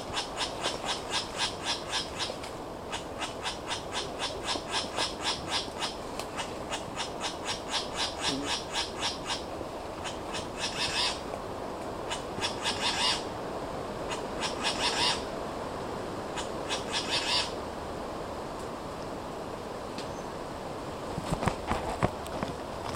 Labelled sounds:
Fiji Shrikebill (Clytorhynchus vitiensis)
- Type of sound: call